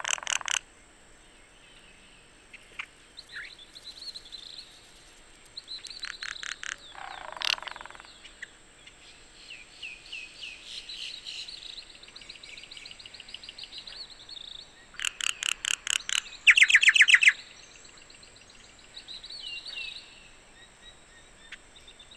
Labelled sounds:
Common Myna (Acridotheres tristis)
- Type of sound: song